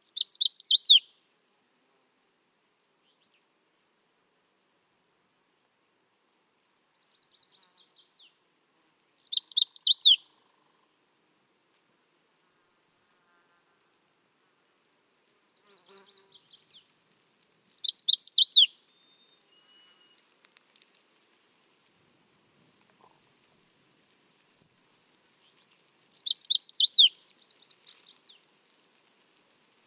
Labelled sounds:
Magnolia Warbler (Setophaga magnolia)
- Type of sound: song